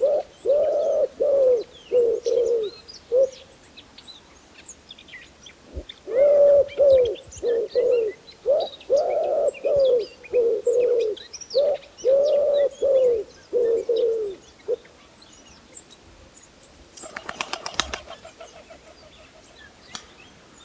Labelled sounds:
Common Wood Pigeon (Columba palumbus)
- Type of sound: call